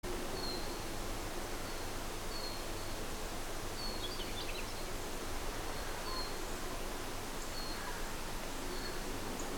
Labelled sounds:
Common Chiffchaff (Phylloscopus collybita)
- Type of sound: alarm call
- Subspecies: tristis
- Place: Indigirskiy Natsional'nyy Nasleg, Momskiy Natsional'nyy Ulus, Respublika Sakha (Yakutiya), Russian Federation
- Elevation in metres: 190
- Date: 2018-07-14 11:30